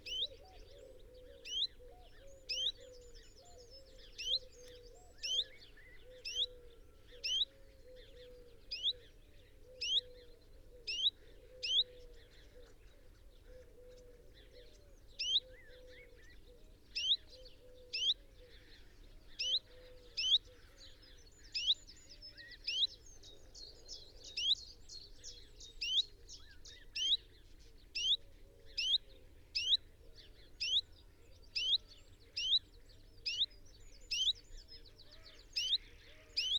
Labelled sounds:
Common Chiffchaff (Phylloscopus collybita)